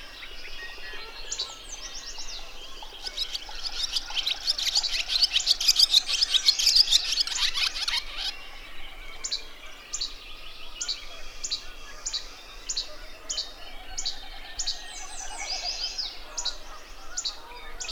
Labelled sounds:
Barn Swallow (Hirundo rustica)
- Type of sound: song